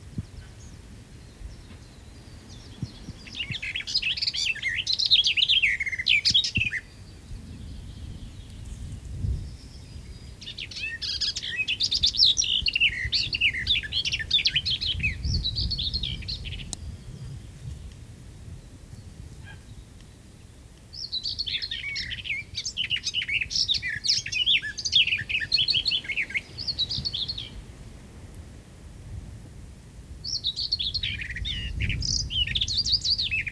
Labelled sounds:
Garden Warbler (Sylvia borin)
- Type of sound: song